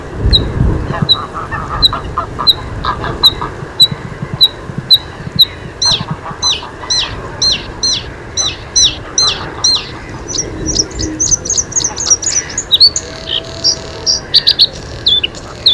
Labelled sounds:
Bluethroat (Luscinia svecica)
- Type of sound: song
- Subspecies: cyanecula
- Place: Haastrecht, Krimpenerwaard, Zuid-Holland, Netherlands
- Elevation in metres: 0
- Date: 2021-04-11 8:50